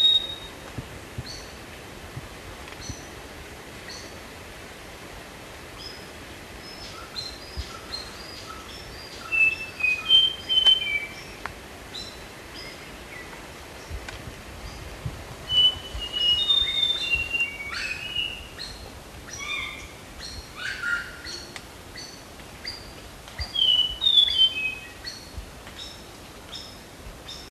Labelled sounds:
Lesser Ground Robin (Amalocichla incerta)
- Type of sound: song